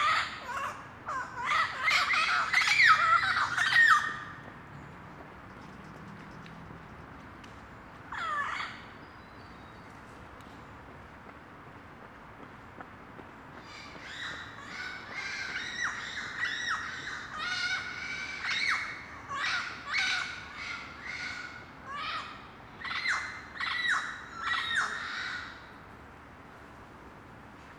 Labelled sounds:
Yellow-headed Amazon (Amazona oratrix)
- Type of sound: call